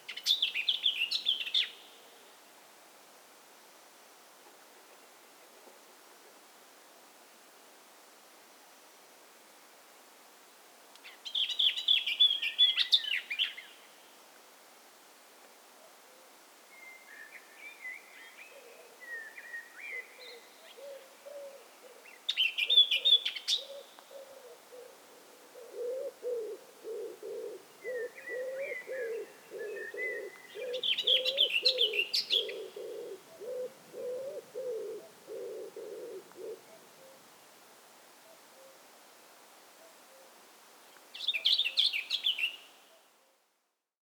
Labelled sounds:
Hume's Whitethroat (Curruca althaea)
- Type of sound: song